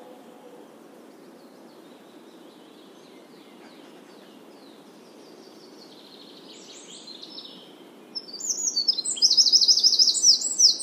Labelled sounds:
Common Cuckoo (Cuculus canorus)